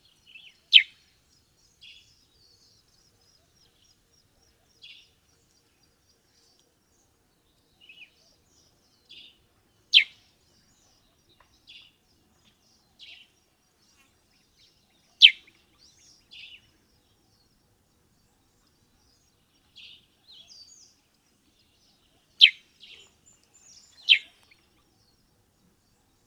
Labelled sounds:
Northern Grey-headed Sparrow (Passer griseus)
- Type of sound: call